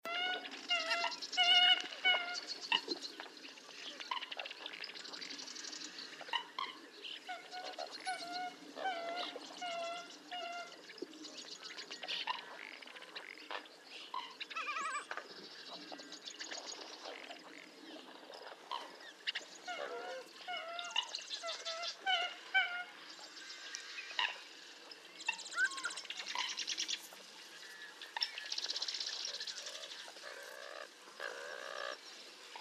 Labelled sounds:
American Coot (Fulica americana)
- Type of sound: call
- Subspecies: americana
- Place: Bear River Migratory Bird Refuge, Box Elder County, UT, United States
- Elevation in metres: 1300
- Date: 2018-06-15 06:35